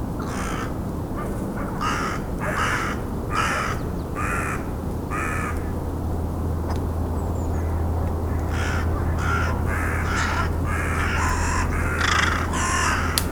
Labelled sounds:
Hooded Crow (Corvus cornix)